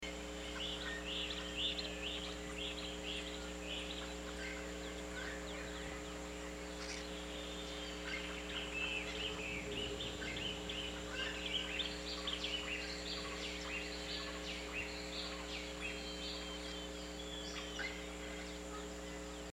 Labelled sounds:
Yellow-bellied Elaenia (Elaenia flavogaster)
- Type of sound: song
- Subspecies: subpagana
- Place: Los Chiles, Provincia de Alajuela, Costa Rica
- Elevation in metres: 50
- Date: 2019-07-18 07:00